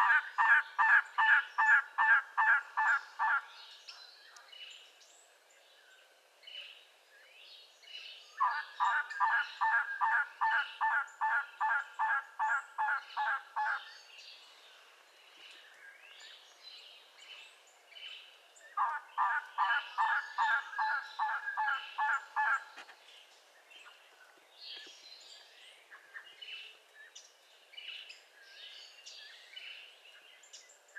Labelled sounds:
Elegant Trogon (Trogon elegans)
- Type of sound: song